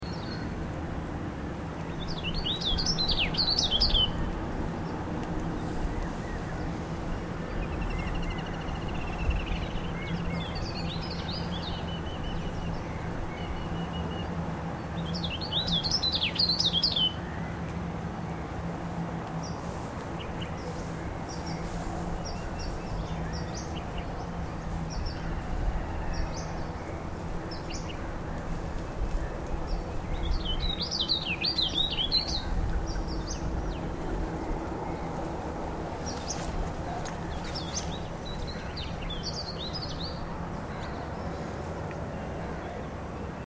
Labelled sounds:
Rufous-vented Grass Babbler (Laticilla burnesii)
- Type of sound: song
- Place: Harike Lake, Punjab, India
- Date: 2011-02-05